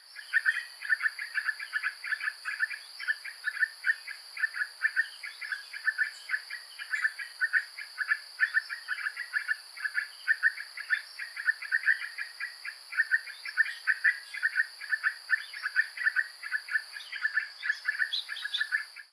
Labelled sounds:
Yellow-vented Bulbul (Pycnonotus goiavier)
- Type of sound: alarm call
- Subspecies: jambu
- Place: Ban Namsanam, Khammouane, Laos
- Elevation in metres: 160
- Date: 2020-08-04 08:30
- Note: two birds calling near a Shikra perched in a tree